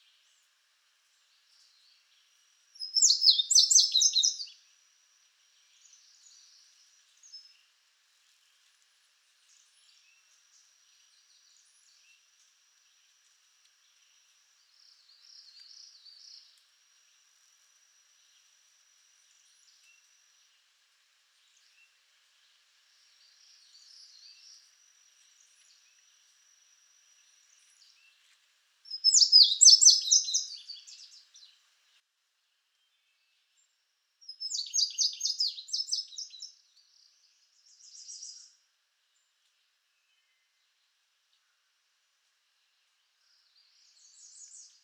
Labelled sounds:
Indigo Bunting (Passerina cyanea)
- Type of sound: song